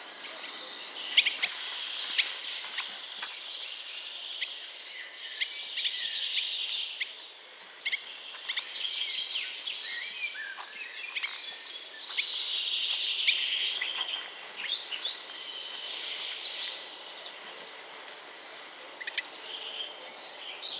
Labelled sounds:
Eurasian Blackcap (Sylvia atricapilla)
- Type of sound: alarm call, excitement calls, nuptial call
- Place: Forêt Domaniale des Trois Pignons (near Arbonne-la-Forêt), Seine-et-Marne, Île-de-France, France
- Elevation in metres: 70
- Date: 2019-06-01 06:00